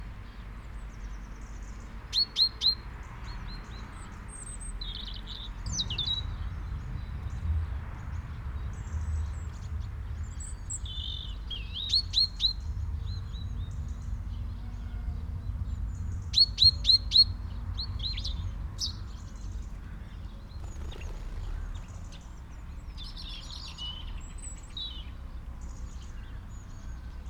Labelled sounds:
Great Tit (Parus major)
- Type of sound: call, song
- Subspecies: newtoni
- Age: adult
- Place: Ryedale District, (near Helperthorpe), North Yorkshire, England, United Kingdom
- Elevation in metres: 80
- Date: 2020-01-19 08:02
- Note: Great tit call ... Purple Ps to LS 14 ... not filtered ... background noise